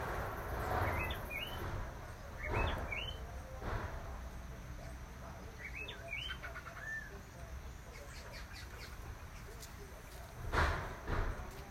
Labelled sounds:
White-breasted Wood Wren (Henicorhina leucosticta)
- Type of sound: call
- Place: Bioparque Mariposario Bonita Farm, Dosquebradas, Risaralda, Colombia
- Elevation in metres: 1400
- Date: 2019-06-06 09:30